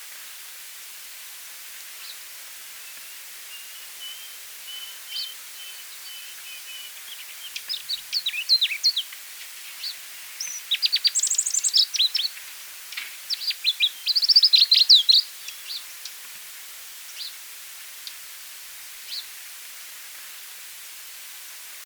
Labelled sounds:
Pallas's Leaf Warbler (Phylloscopus proregulus)
- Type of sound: song